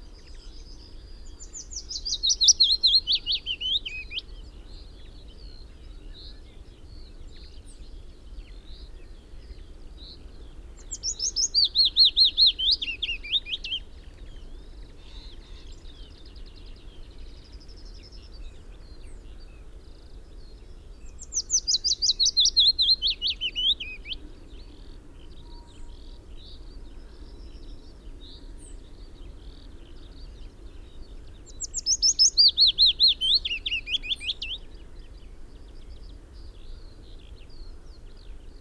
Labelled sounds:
Willow Warbler (Phylloscopus trochilus)
- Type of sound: song